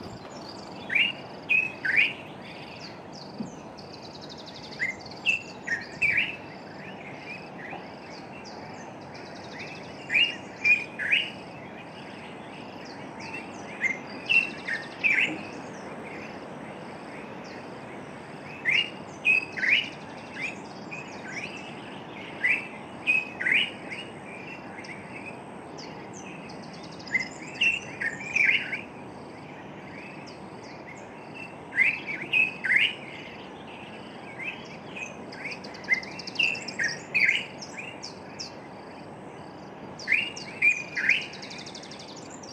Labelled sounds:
Dark-capped Bulbul (Pycnonotus tricolor)
- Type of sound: song
- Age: adult
- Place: Marracuene, Maputo, Mozambique
- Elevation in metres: 10
- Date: 2019-12-21 06:00
- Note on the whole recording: Birds heard singing in the dawn chorus in mid summer from trees in a camping ground